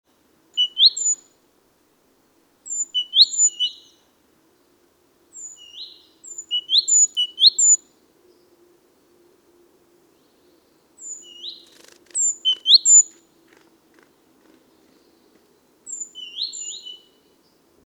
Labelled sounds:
Great Tit (Parus major)
- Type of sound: call
- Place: Nyskogen, Götarshemmet, Tibro Vg, Sweden
- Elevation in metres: 180
- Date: 2012-03-03 09:09